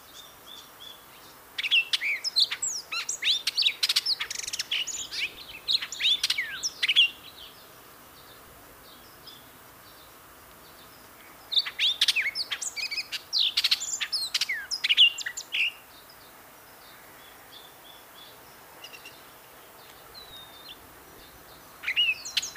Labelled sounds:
Hooded Oriole (Icterus cucullatus)